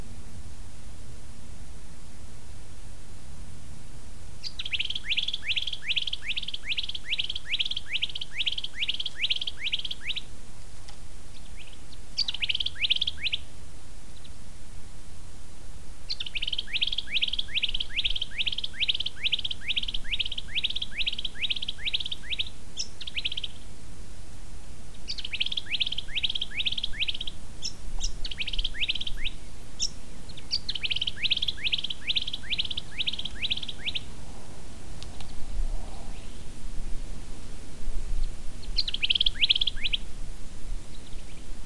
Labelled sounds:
Yellow-plumed Honeyeater (Ptilotula ornata)
- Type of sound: song
- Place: Nowingi Track, Hattah-Kulkyne National Park, Victoria, Australia
- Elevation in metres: 60
- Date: 2019-10-11 10:30
- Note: ARU recording